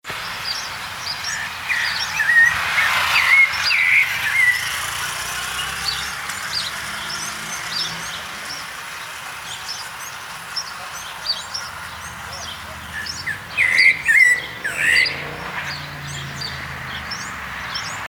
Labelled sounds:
Rufous-bellied Thrush (Turdus rufiventris)
- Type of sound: song
- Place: Sinop, Sinop, Mato Grosso, Brazil
- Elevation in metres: 380
- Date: 2018-10-25 11:30
- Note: About 15ft away on power line in middle of city. Cars in background